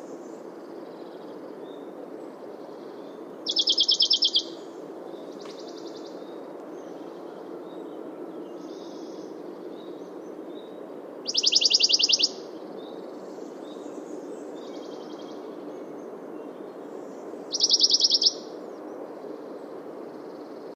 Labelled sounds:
Western Bonelli's Warbler (Phylloscopus bonelli)
- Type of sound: song